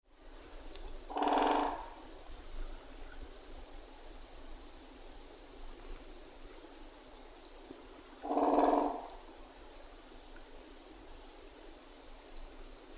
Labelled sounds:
Great Spotted Woodpecker (Dendrocopos major)
- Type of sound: drumming
- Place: Gmina Iłowo-Osada (near Iłowo-Osada), Działdowo County, Warmian-Masurian Voivodeship, Poland
- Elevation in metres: 160
- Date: 2016-12-14 09:30